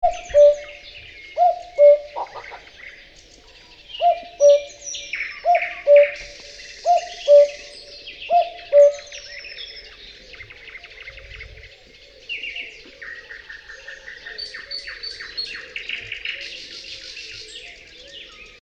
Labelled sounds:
Common Cuckoo (Cuculus canorus)
- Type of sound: song
- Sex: male
- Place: Grystaviken, Enköping, Uppsala län, Sweden
- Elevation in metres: 0
- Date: 2023-05-21 03:58
- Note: SNR 37dB(ISO/ITU)